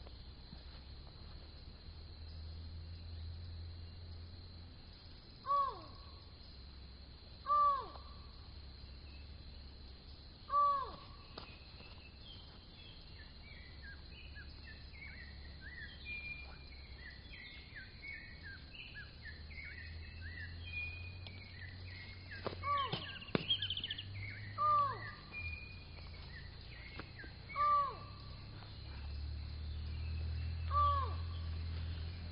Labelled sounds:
Collared Forest Falcon (Micrastur semitorquatus)